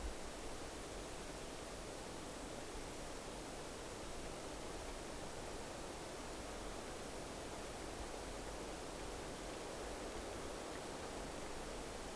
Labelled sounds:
Tawny Owl (Strix aluco)